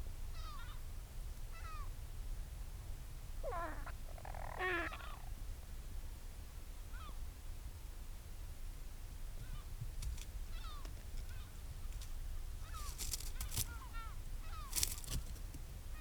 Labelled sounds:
European Storm Petrel (Hydrobates pelagicus)